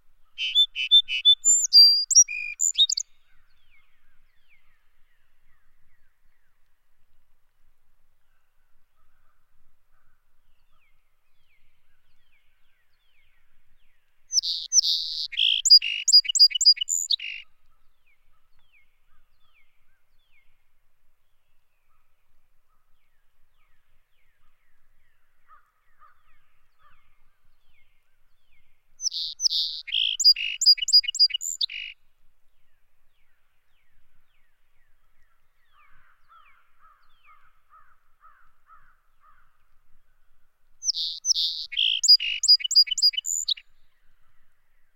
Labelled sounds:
Song Sparrow (Melospiza melodia)
- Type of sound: song